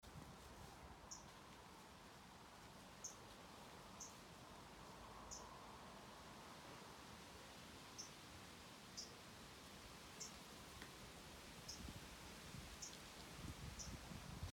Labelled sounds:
Arctic Warbler (Phylloscopus borealis)
- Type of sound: call
- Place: The Anchorage (near Voe), Shetland Islands, Scotland, United Kingdom
- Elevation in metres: 20
- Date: 2020-10-20 16:53
- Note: Calls while feeding in canopy of sycamore